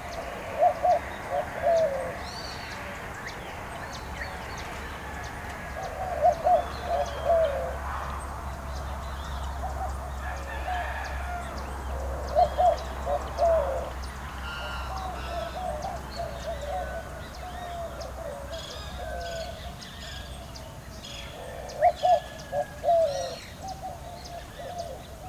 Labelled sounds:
White-winged Dove (Zenaida asiatica)
- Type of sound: song